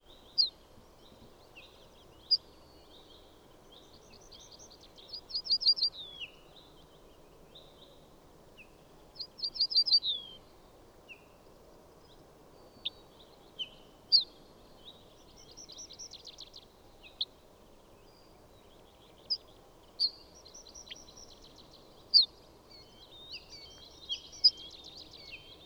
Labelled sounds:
Ortolan Bunting (Emberiza hortulana)
- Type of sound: call, song
- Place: Stöcke, Umeå, Västerbottens län, Sweden
- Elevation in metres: 40
- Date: 2018-05-13 09:00